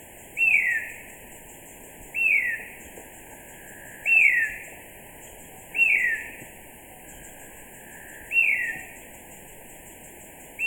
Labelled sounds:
White-chested Alethe (Chamaetylas fuelleborni)
- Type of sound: call